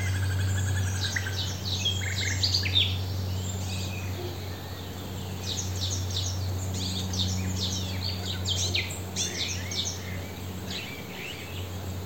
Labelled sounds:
Song Thrush (Turdus philomelos)
- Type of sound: song